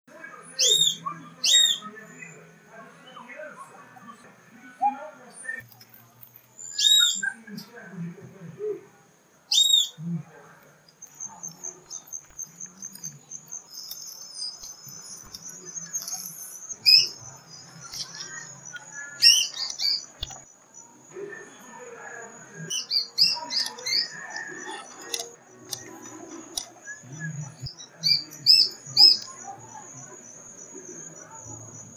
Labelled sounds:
Grey-crowned Flatbill (Tolmomyias poliocephalus)
- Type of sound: song
- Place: Araguaína, Tocantins Chácara do Pedro Araujo, Brazil
- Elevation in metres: 220
- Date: 2018-07-15 14:38